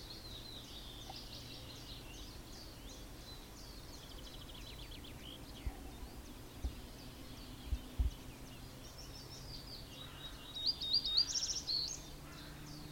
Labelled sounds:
Common Reed Bunting (Emberiza schoeniclus)
- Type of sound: song